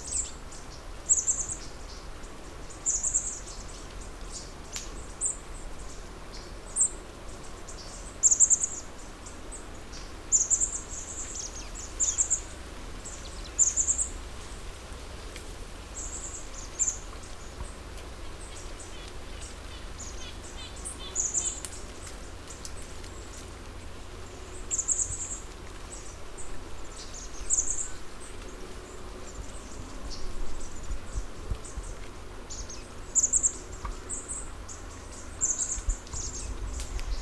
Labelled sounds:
Chestnut-backed Chickadee (Poecile rufescens)
- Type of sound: call